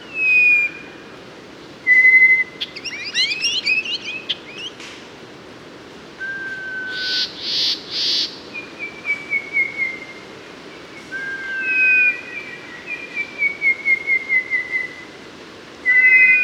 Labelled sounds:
Mangrove Robin (Peneothello pulverulenta)